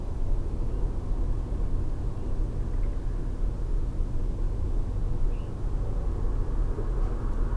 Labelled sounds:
Black-billed Cuckoo (Coccyzus erythropthalmus)
- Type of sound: nocturnal flight call
- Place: Elkins Park, PA, United States
- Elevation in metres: 60
- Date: 2014-05-21 00:55